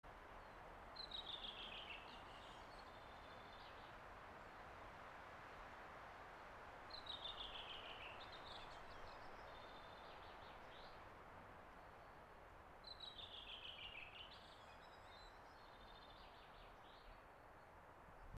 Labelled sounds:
Redwing (Turdus iliacus)
- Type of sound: song
- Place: Great Britain, Highland, Scotland, United Kingdom
- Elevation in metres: 60
- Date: 2019-04-24 09:00
- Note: Single male singing in Sitka Spruce/Lodgepole Pine plantation